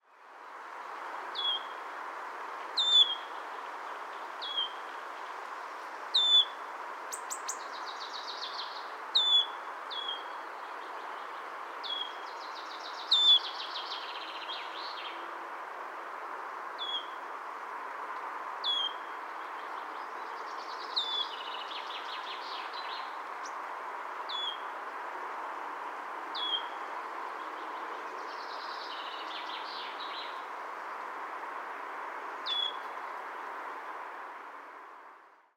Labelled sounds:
Wood Warbler (Phylloscopus sibilatrix)
- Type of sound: call, song
- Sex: female, male
- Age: adult
- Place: Jakobsberg, Järfälla Municipality, Stockholms län, Sweden
- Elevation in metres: 30
- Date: 2022-05-14 12:30
- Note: Pair on breeding territory